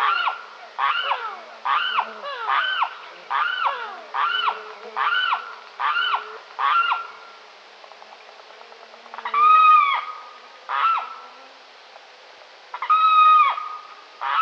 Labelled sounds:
Limpkin (Aramus guarauna)
- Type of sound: song